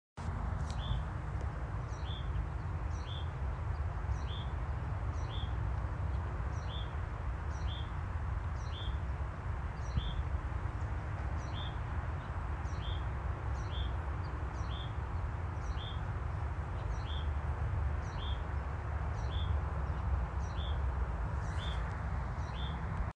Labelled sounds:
Hutton's Vireo (Vireo huttoni)
- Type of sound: call
- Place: El Dorado East Regional Park (near Long Beach), Los Angeles County, California, United States
- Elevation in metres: 10
- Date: 2023-08-13 09:30